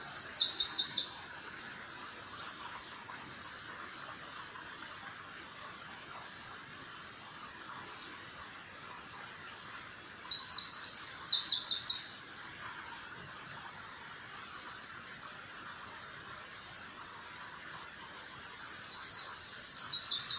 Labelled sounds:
Dull-mantled Antbird (Sipia laemosticta)
- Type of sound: song